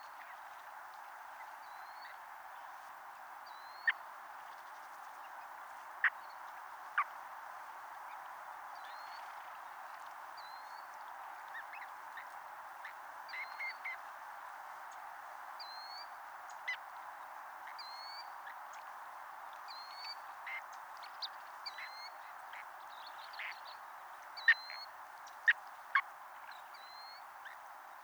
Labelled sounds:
Red Knot (Calidris canutus)
- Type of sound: call